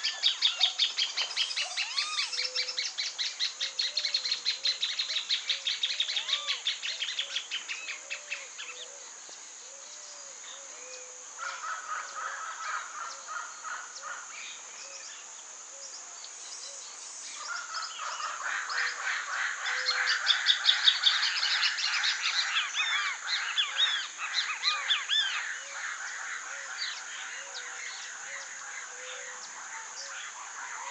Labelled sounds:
Plain Thornbird (Phacellodomus inornatus)
- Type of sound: song